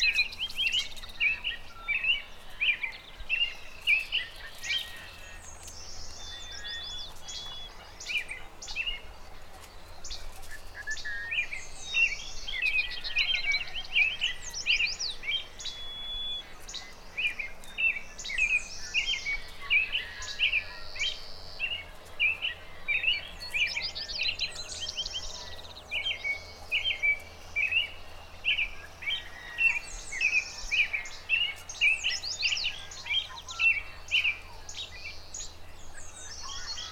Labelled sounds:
Harris's Sparrow (Zonotrichia querula)